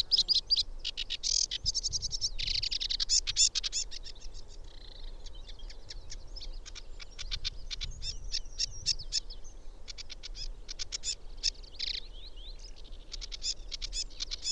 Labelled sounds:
Sedge Warbler (Acrocephalus schoenobaenus)